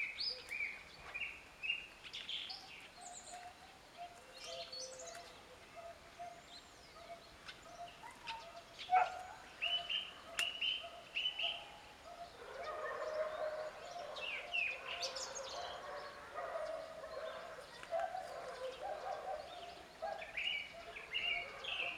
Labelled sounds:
Song Thrush (Turdus philomelos)
- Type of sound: song